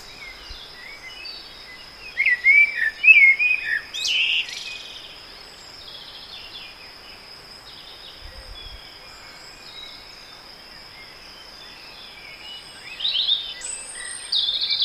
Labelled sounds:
Common Blackbird (Turdus merula)
- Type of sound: song